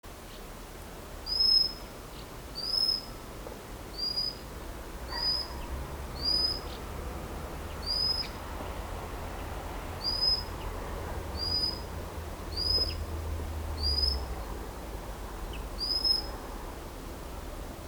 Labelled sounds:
Common Sandpiper (Actitis hypoleucos)
- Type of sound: call
- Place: Alushta, Russian Federation
- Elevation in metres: 160
- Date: 2016-08-06 10:00